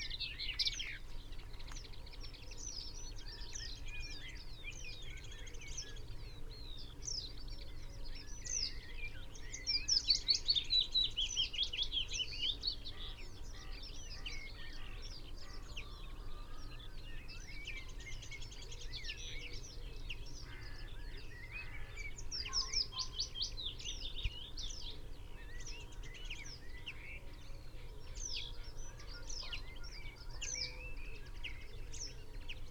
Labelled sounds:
Willow Warbler (Phylloscopus trochilus)
- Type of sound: song